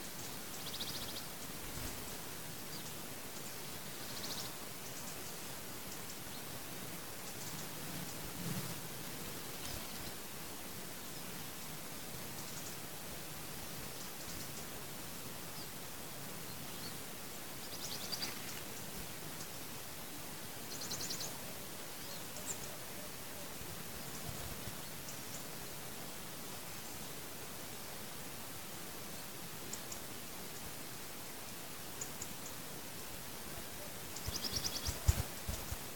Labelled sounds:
Western Bonelli's Warbler (Phylloscopus bonelli)
- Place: Arrondissement de Nyons (near Rémuzat), Drôme, Auvergne-Rhône-Alpes, France
- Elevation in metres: 650
- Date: 2021-07-14 08:35
- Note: Birds heard the whole week but only seen a few times